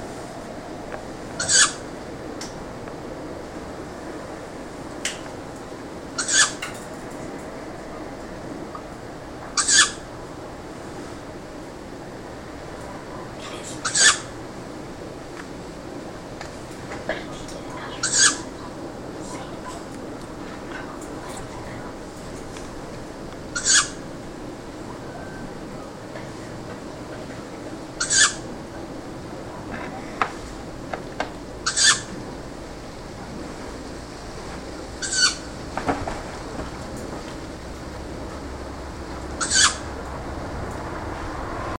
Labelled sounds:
Tawny Owl (Strix aluco)